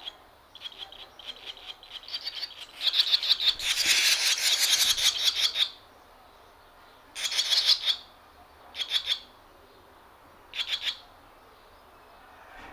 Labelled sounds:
Barn Swallow (Hirundo rustica)
- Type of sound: begging call